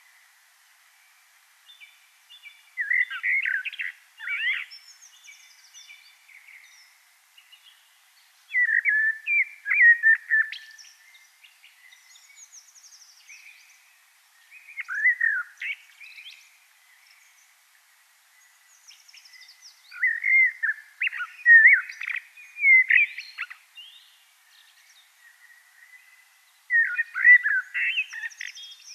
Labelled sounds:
Common Blackbird (Turdus merula)
- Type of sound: song